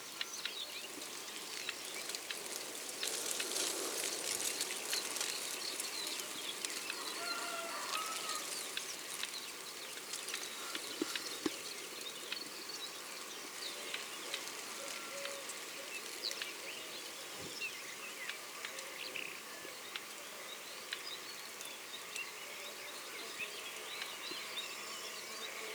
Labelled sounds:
Bluethroat (Luscinia svecica)